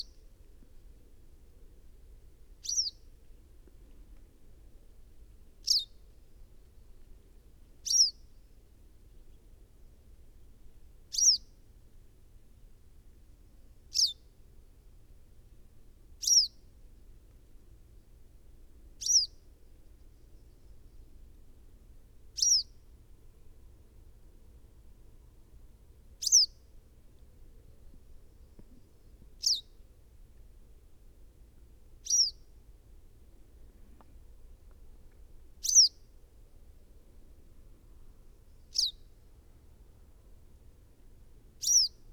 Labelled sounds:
Western Yellow Wagtail (Motacilla flava)
- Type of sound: call
- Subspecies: flavissima
- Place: Ryedale District (near West Heslerton), North Yorkshire, England, United Kingdom
- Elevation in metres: 160
- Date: 2018-07-24 05:58